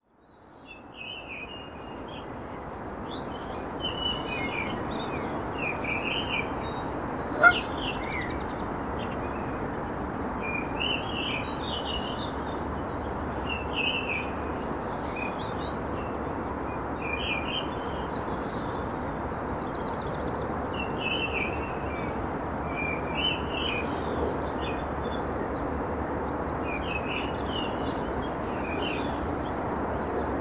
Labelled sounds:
Canada Goose (Branta canadensis)
- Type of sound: call
- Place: Wyken Slough Park, Coventry, West Midlands, England, United Kingdom
- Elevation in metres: 90
- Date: 2018-04-08 14:43